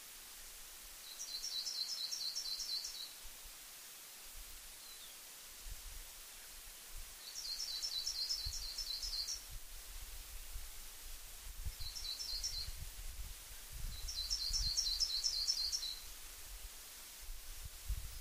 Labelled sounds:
Coal Tit (Periparus ater)